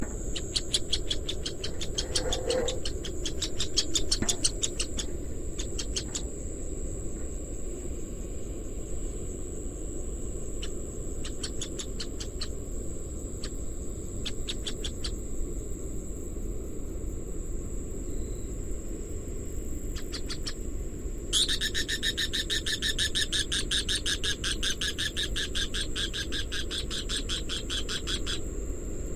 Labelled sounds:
Northern Jacana (Jacana spinosa)
- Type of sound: alarm call
- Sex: male
- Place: Minatitlan, refineria de SAnta Alejandrina, Veracruz, Mexico
- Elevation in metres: 40
- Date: 2013-09-16 11:30
- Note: Two chicks in the grass and the adult alarm trying to keep me far away of the invisible chicks